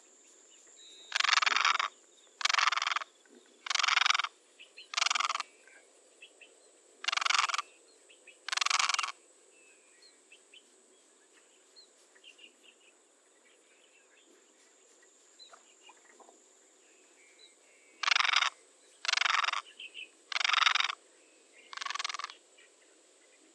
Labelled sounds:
Great Egret (Ardea alba)
- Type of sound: alarm call, flight call
- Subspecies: modesta
- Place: Mai Po Nature Reserve, New Territories, Hong Kong, China
- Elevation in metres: 10
- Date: 2021-09-09 18:00
- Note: One bird flushed. Normalised, 8dB NR, 24dB HP 500Hz